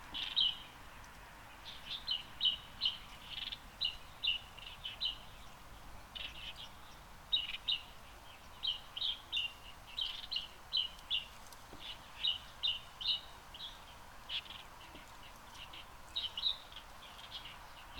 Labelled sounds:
Light-vented Bulbul (Pycnonotus sinensis)
- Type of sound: call
- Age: adult
- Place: Honggu Tan, Nan Chang Shi, Jiang Xi Sheng, China
- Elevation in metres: 10
- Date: 2023-12-12 07:37